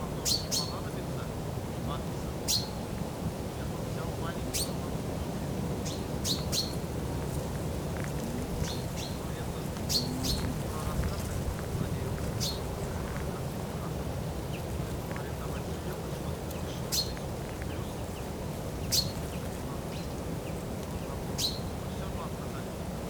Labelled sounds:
Common Chaffinch (Fringilla coelebs)
- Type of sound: call